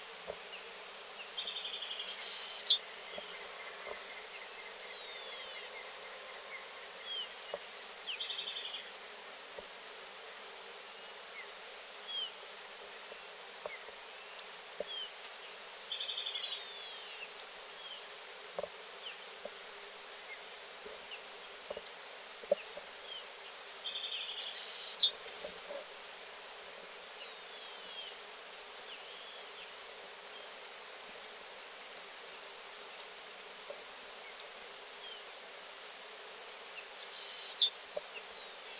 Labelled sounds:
White-browed Blackbird (Leistes superciliaris)
- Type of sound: song